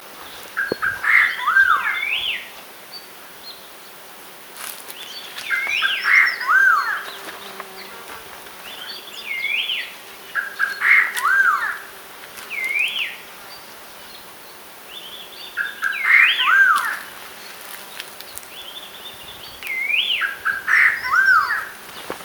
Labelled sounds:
Great Parrotbill (Conostoma aemodium)
- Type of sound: song
- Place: 3 Km W Ghorepani, Dhawalagiri, Western Region, Nepal
- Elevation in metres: 3200
- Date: 2016-04-27 11:30